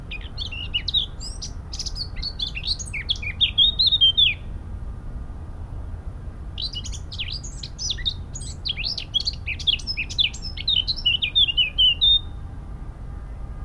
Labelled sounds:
Eurasian Blackcap (Sylvia atricapilla)
- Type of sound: song
- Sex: male
- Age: adult
- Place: Nago-Torbole, Autonomous Province of Trento, Trentino-South Tyrol, Italy
- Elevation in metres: 260
- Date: 2023-05-27 10:45